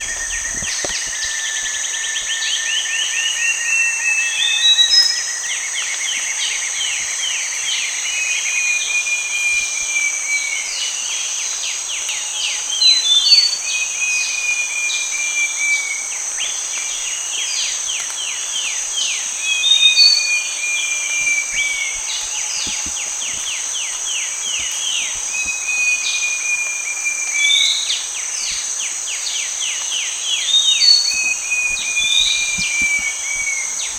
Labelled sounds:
Short-tailed Babbler (Pellorneum malaccense)
- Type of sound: song
- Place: Lochut, Waeng District, Narathiwat, Thailand
- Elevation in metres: 110
- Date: 2022-06-24 09:00